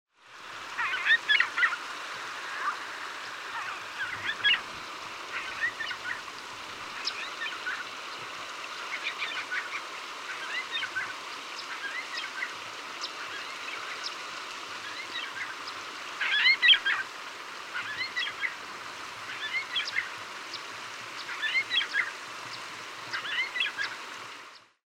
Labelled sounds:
Szechenyi's Monal-Partridge (Tetraophasis szechenyii)